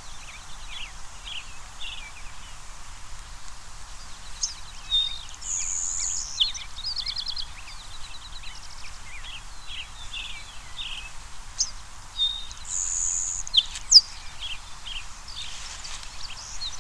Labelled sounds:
Sierra Madre Sparrow (Xenospiza baileyi)
- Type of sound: song